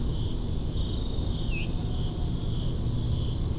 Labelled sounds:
Veery (Catharus fuscescens)
- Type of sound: nocturnal flight call
- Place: Elkins Park, PA, United States
- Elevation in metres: 60
- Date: 2023-09-22 02:48